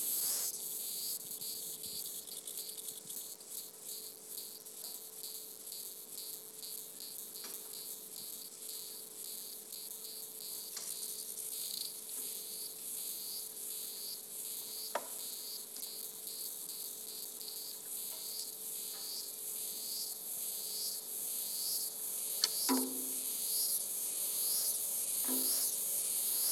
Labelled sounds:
Stripe-winged Grasshopper (Stenobothrus lineatus)
- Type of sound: courtship song